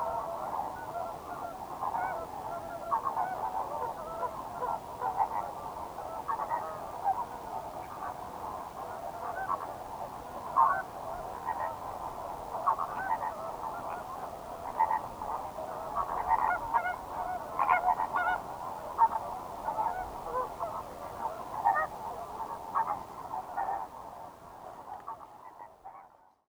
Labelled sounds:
Greater Flamingo (Phoenicopterus roseus)
- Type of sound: call